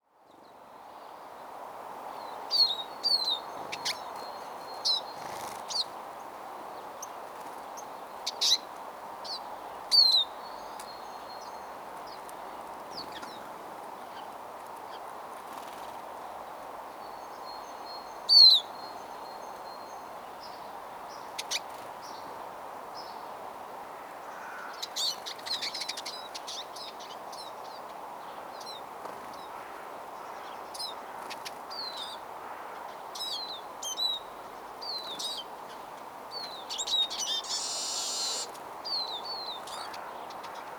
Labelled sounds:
Eurasian Siskin (Spinus spinus)
- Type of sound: call, flight call, subsong
- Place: Tartu, Tartu City, Tartu maakond, Estonia
- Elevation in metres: 70
- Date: 2023-03-03 11:00